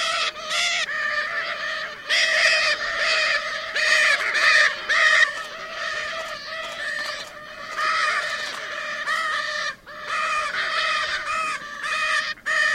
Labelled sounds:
Lear's Macaw (Anodorhynchus leari)
- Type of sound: call